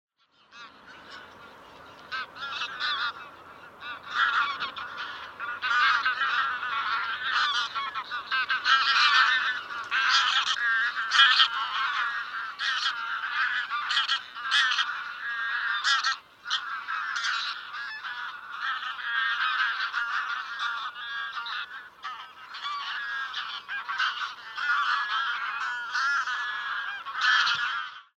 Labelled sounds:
Greylag Goose (Anser anser)
- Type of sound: call
- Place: Saeftinghe, Zeeland, Netherlands
- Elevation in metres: 0
- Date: 2020-11-28 09:30
- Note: Calls of a large (single species) group in a field